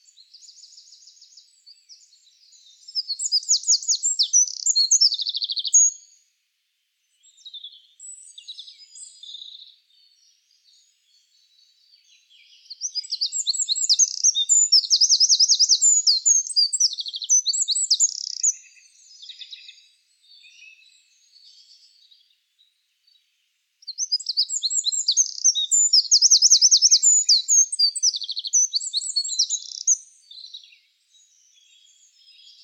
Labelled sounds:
Eurasian Wren (Troglodytes troglodytes)
- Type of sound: song
- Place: Hattem, Hattem, Gelderland, Netherlands
- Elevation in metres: 20
- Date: 2024-02-24 07:25